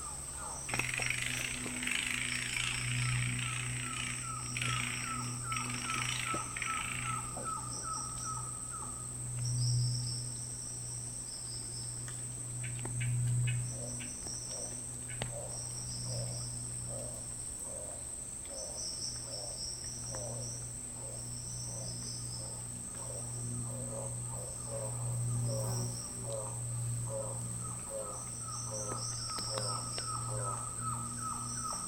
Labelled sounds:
Black-girdled Barbet (Capito dayi)
- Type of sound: call